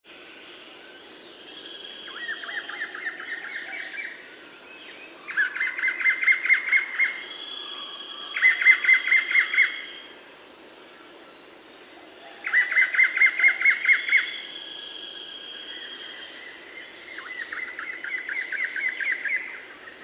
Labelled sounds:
Buff-breasted Paradise Kingfisher (Tanysiptera sylvia)
- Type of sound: call
- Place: Kingfisher Park Julatten, Atherton Tableland Qld, Australia
- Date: 2011-12-24 05:43